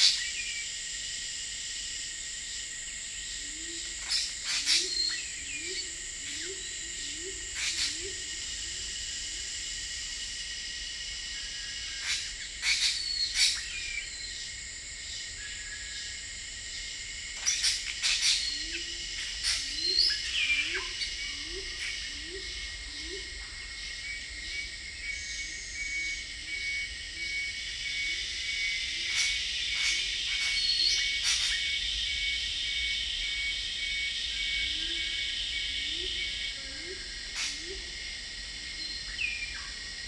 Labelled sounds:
Tooth-billed Bowerbird (Scenopoeetes dentirostris)